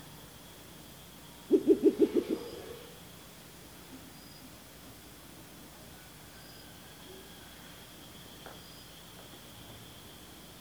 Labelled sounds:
Spectacled Owl (Pulsatrix perspicillata)
- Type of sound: song